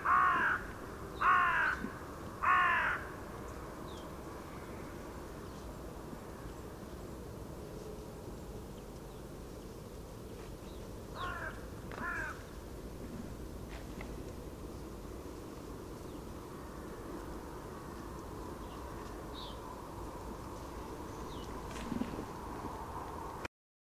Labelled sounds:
Carrion Crow (Corvus corone)
- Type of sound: call